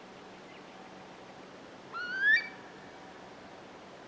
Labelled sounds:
Eurasian Curlew (Numenius arquata)
- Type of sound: flight call, nocturnal flight call
- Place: Saint-Rambert-d'Albon, Drôme, Auvergne-Rhône-Alpes, France
- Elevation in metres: 160
- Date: 2020-04-13 23:55